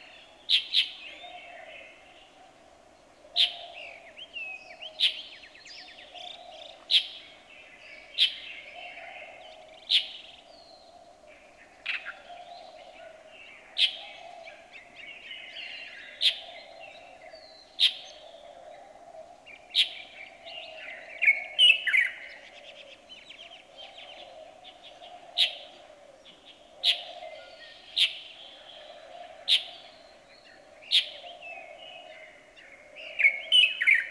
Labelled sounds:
Light-vented Bulbul (Pycnonotus sinensis)